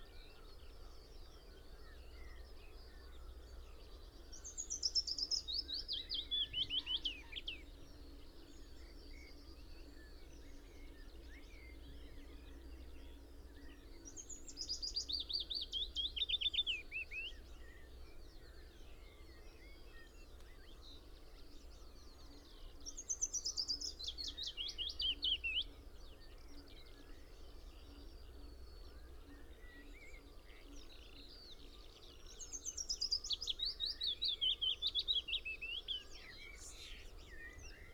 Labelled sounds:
Willow Warbler (Phylloscopus trochilus)
- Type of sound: song